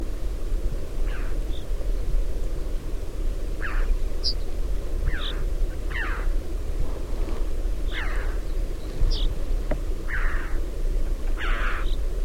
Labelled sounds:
Red-billed Chough (Pyrrhocorax pyrrhocorax)
- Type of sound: song
- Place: Pyrénées National Park (near Arbéost), Hautes-Pyrénées, Midi-Pyrénées, France
- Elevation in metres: 1400
- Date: 2019-03-27 08:30